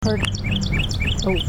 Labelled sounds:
Carolina Wren (Thryothorus ludovicianus)
- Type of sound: song
- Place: Lake Sumner, De Baca County, New Mexico, United States
- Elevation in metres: 1300
- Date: 2015-08-30 04:30
- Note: Adult in worn plumage. Responded to pishing and owl whistles. Most of its vocalizations were calls (see XC277282), but I also captured this snippet of song